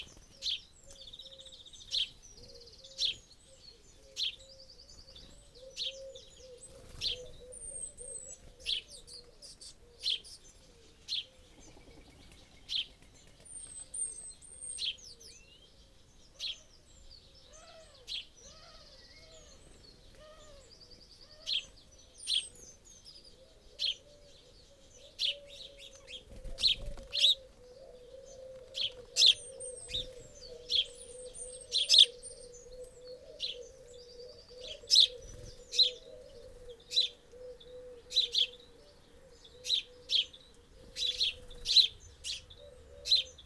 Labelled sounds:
House Sparrow (Passer domesticus)
- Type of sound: call
- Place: Ryedale District (near Helperthorpe), North Yorkshire, England, United Kingdom
- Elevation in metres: 80
- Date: 2013-07-23 06:08
- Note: House sparrow call ... not filtered ... parabolic